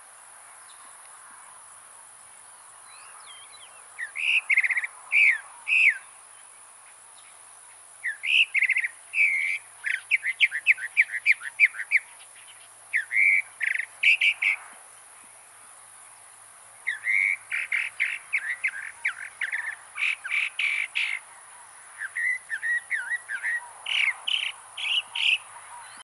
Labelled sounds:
Tropical Mockingbird (Mimus gilvus)
- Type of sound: song